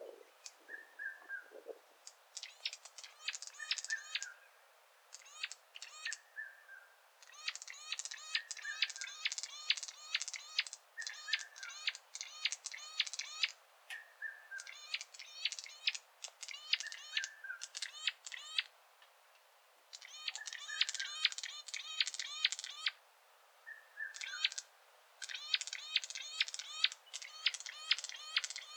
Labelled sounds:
Green-backed Camaroptera (Camaroptera brachyura)
- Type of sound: call